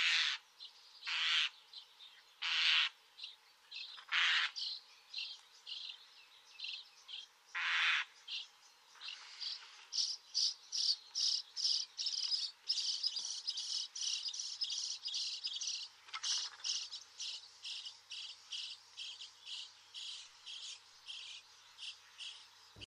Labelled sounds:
Common Starling (Sturnus vulgaris)
- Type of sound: alarmcall and nestlings